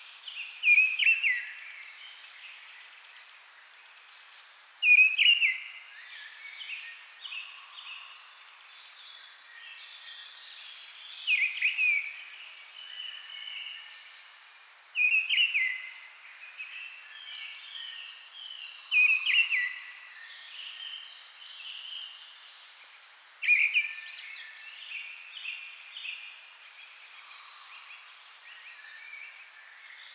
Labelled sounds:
Mistle Thrush (Turdus viscivorus)
- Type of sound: song